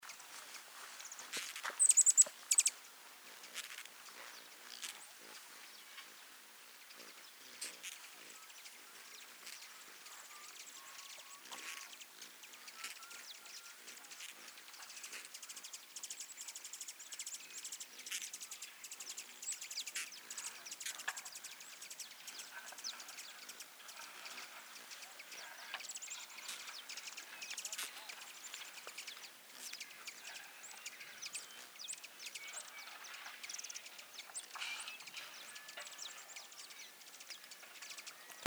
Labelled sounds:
Purple-collared Woodstar (Myrtis fanny)
- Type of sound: call
- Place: Lomas de Lachay, Lima, Peru
- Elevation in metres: 150
- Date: 2013-12-12 09:30
- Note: Chase call from an adult male in a blooming mass of Nicotinia near the entrance hut. Hundreds of hummingbirds of three species present here. The deeper 'growl' call was from another individual that was passing over the male's head (the latter perched) whose plumage type was not identified